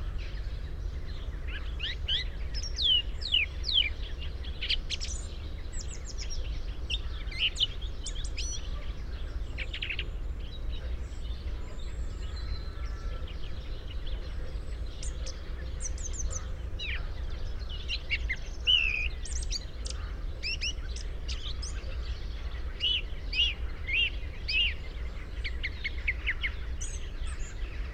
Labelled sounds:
Song Thrush (Turdus philomelos)
- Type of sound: song